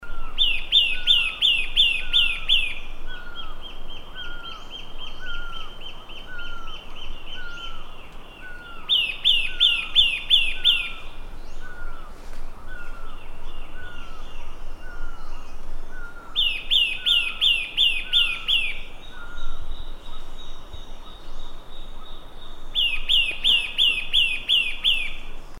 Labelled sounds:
Himalayan Cutia (Cutia nipalensis)
- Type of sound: song
- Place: Eaglenest Wildlife Sanctuary, Arunachal Pradesh, India
- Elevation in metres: 1300
- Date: 2011-04-21 12:35